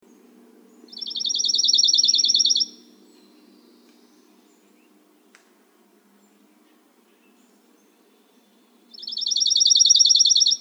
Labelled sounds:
Pine Warbler (Setophaga pinus)
- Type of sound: song
- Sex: male
- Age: adult
- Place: Lancy Brook Wetlands Brookline / Mason, Hillsborough County, New Hampshire, United States
- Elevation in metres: 110
- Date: 2019-07-03 07:30